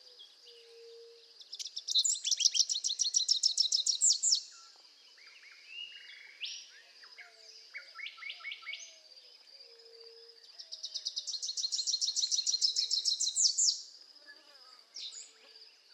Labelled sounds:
Rufous-capped Warbler (Basileuterus rufifrons)
- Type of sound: song